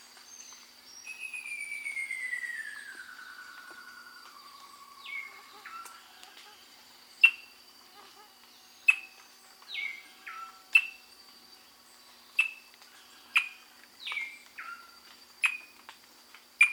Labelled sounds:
Slaty Bristlefront (Merulaxis ater)